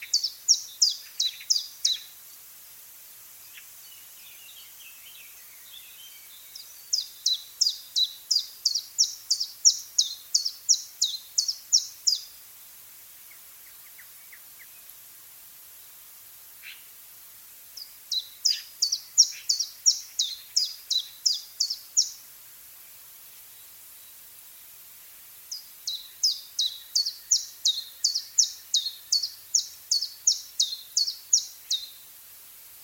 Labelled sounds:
Common Chiffchaff (Phylloscopus collybita)
- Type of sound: song